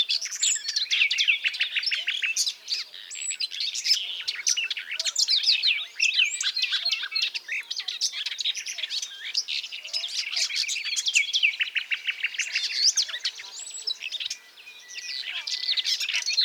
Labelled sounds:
Common Whitethroat (Curruca communis)